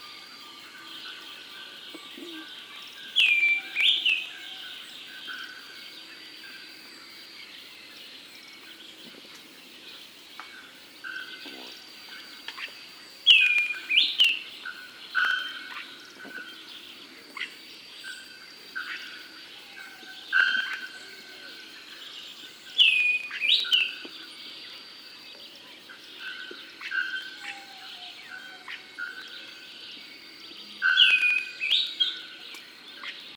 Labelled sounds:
Greenish Schiffornis (Schiffornis virescens)
- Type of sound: song